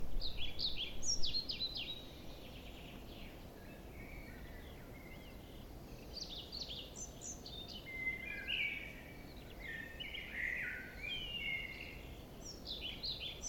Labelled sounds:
European Pied Flycatcher (Ficedula hypoleuca)
- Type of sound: song
- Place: Celle (near Wathlingen), Niedersachsen, Germany
- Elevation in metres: 50
- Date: 2021-04-23 07:30